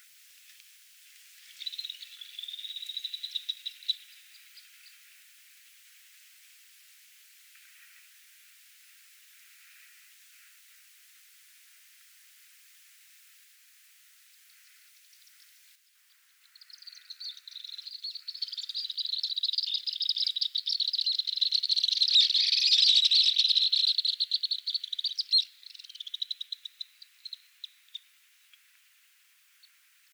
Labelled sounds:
American Black Swift (Cypseloides niger)
- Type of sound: call